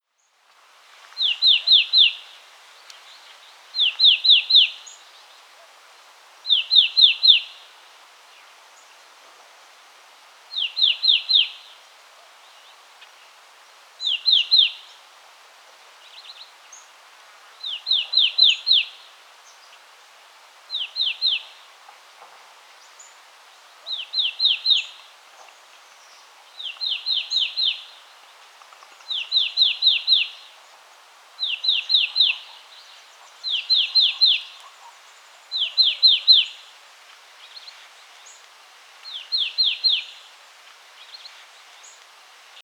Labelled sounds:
Green Shrike-babbler (Pteruthius xanthochlorus)
- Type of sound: song
- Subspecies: xanthochlorus
- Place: Tarkeghyang (near Helambu), Bagmati, Central Region, Nepal
- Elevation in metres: 2800
- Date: 2023-04-01 11:33